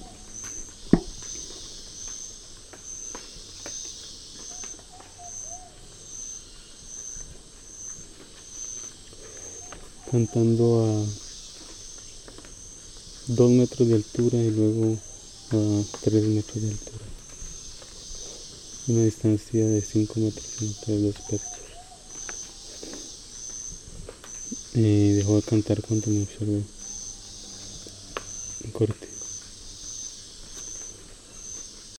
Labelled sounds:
Long-billed Hermit (Phaethornis longirostris)
- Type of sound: song